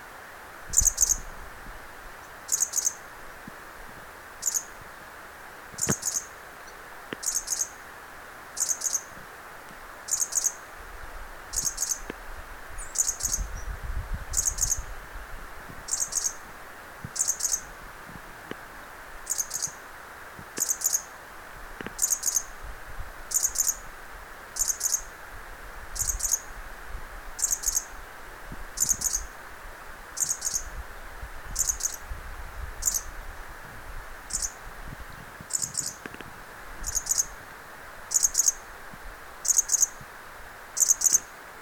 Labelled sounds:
Lesser Violetear (Colibri cyanotus)
- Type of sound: call